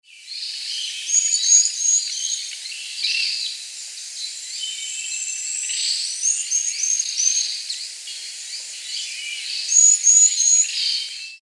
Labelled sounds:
Buff-banded Tyrannulet (Mecocerculus hellmayri)
- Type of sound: song
- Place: PN Calilegua, Jujuy, Argentina
- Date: 2002-10-30